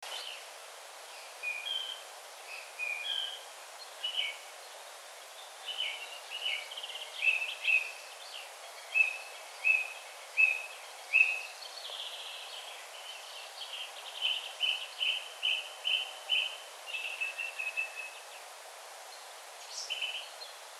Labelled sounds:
Song Thrush (Turdus philomelos)
- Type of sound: song
- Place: Siebentischwald, Augsburg, Bavarian Swabia, Bavaria -weLAGERÄ-kl.tan2, Germany
- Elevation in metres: 500
- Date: 2016-05-10 19:00
- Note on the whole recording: in mixed forest -- sound was trapped -- European Robin: subsong